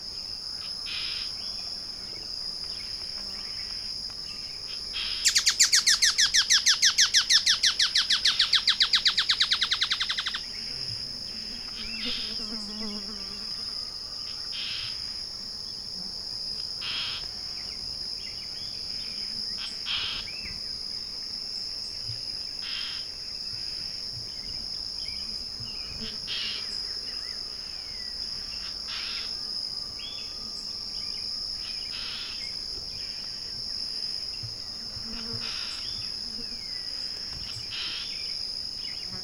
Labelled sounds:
White-bellied Spinetail (Mazaria propinqua)
- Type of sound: song
- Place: Isla Riberalta, Beni, BO, Bolivia
- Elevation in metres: 150
- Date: 2005-11-14 05:50
- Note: track T427. Habitat: Tessaria (dense, young). Weather: Clear, humid. Perch height: 1m. Distance to observer: 5m. Id-ed by: Voice+Sight. Sex of main vocalizer: ?. Number vocalizing: 2